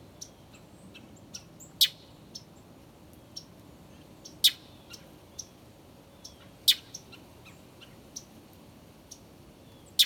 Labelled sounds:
Northern Mockingbird (Mimus polyglottos)
- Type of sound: alarm call
- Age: adult
- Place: Mussle Camp Landing, Morgan Co., Alabama, United States
- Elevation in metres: 170
- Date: 2024-02-09 09:30
- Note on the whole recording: Bird giving alarm call while perched in oak tree on the bank of the river. High pass filter